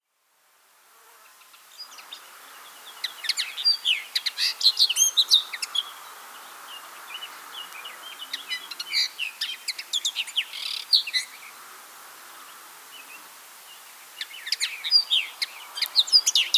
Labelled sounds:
Common Linnet (Linaria cannabina)
- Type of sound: song
- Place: Monte Loffa, Lessinia, Verona, Veneto, Italy
- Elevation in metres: 1000
- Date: 2014-06-01 10:30